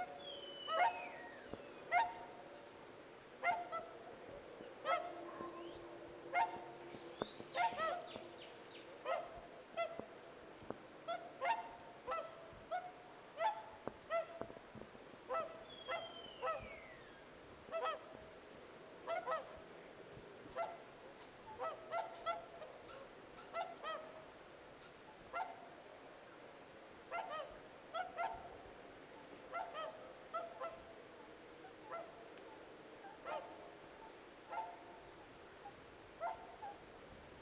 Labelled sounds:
Whooper Swan (Cygnus cygnus)
- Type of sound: alarm call